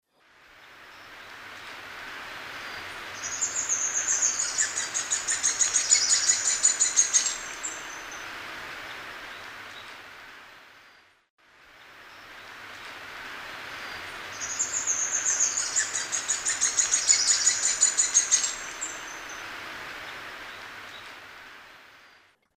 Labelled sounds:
Red-faced Spinetail (Cranioleuca erythrops)
- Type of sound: call
- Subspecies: erythrops
- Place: Esmeraldas: El Cristal Alto, Río Pachamama valley, Ecuador
- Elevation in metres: 1250